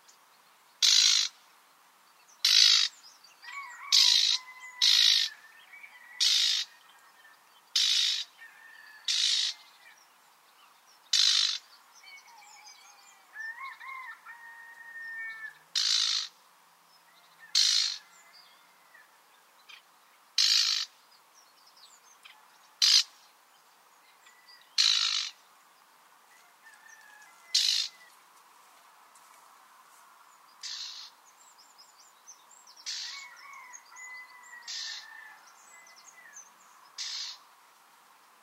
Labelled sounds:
Eurasian Reed Warbler (Acrocephalus scirpaceus)
- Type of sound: call